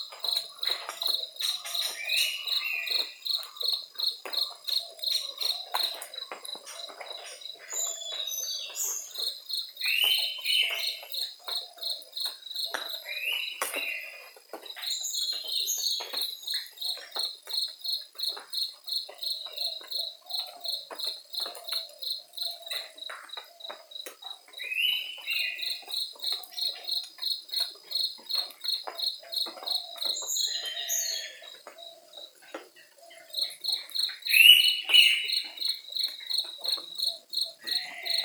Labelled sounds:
Indian Pitta (Pitta brachyura)